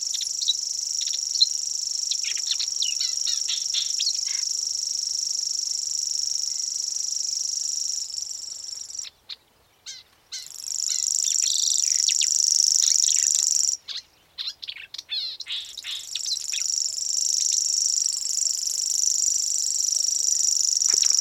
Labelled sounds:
Marsh Warbler (Acrocephalus palustris)
- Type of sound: song